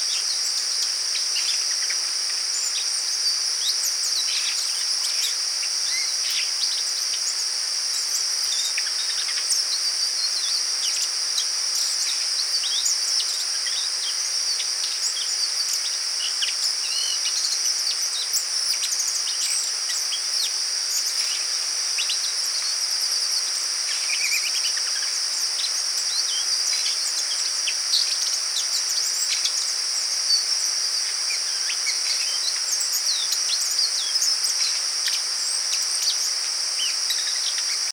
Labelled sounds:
Little Pied Flycatcher (Ficedula westermanni)
- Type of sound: song